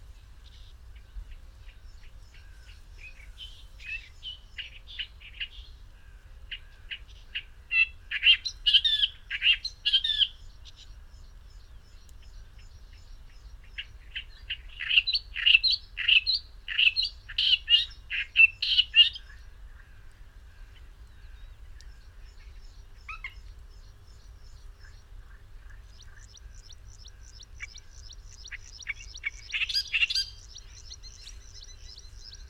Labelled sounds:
Clamorous Reed Warbler (Acrocephalus stentoreus)
- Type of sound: song